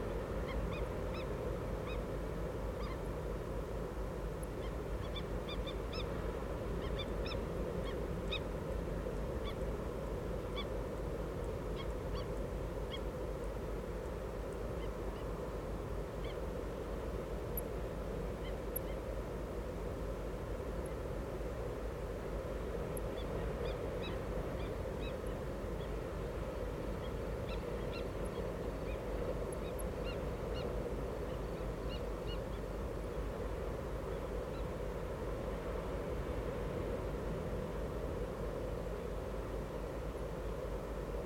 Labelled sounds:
Sandwich Tern (Thalasseus sandvicensis)
- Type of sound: nocturnal flight call